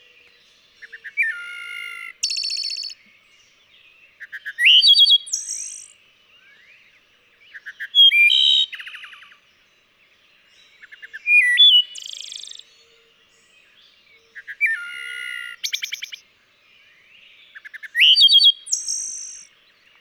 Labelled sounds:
Wood Thrush (Hylocichla mustelina)
- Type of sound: dawn song